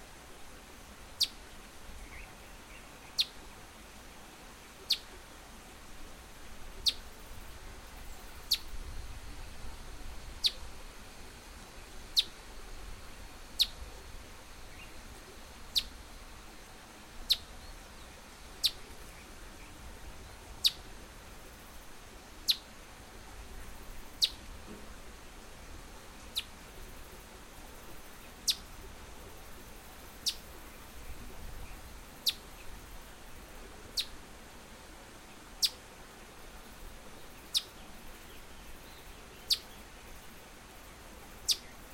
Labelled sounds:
Ruby-crowned Tanager (Tachyphonus coronatus)
- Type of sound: call